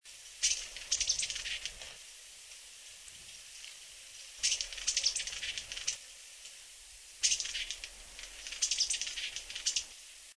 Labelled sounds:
Red-tailed Comet (Sappho sparganurus)
- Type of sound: song
- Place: Calilegua National Park (near Calilegua), Ledesma, Jujuy, Argentina
- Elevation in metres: 650
- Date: 1983-09-05 13:00
- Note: A perched male singing in a rather open area near the river